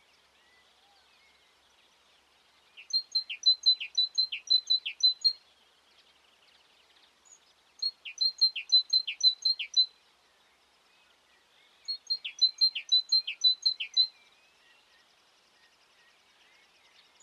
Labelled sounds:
Great Tit (Parus major)
- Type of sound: song